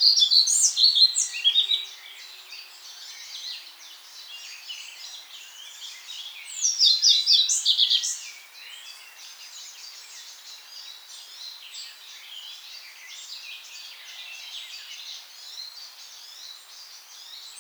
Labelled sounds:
European Pied Flycatcher (Ficedula hypoleuca)
- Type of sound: song